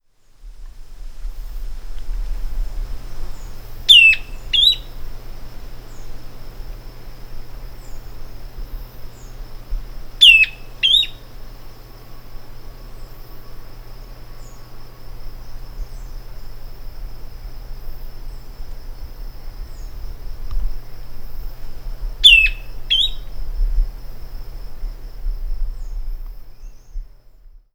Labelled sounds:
Greenish Schiffornis (Schiffornis virescens)
- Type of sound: song
- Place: Praia Grande, Praia Grande, Santa Catarina, Brazil
- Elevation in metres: 550
- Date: 2016-03-06 08:17
- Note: ID 100% certain; no filter; mountain forest; 6m from mic. Same individual from recording XC308462. Recorded with ZOOM H5n and Sennheiser ME66 shotgun mic